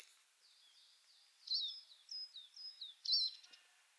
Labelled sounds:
Eurasian Siskin (Spinus spinus)
- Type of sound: flight call
- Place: Beacon Fell, Lancashire, England, United Kingdom
- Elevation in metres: 260
- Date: 2018-02-04 11:00
- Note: Recorded using a Sony PCM-M10 digital audio recorder with a Sennheiser ME66 microphone. Edited using Audacity; normalised, noise reduction and high pass filter